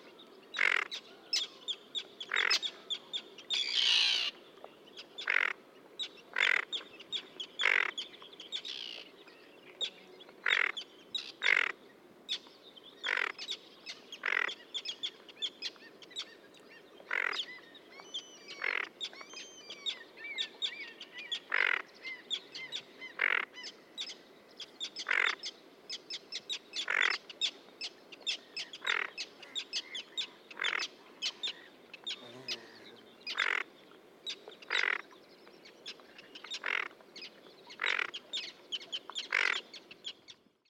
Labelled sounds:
Tufted Duck (Aythya fuligula)
- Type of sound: call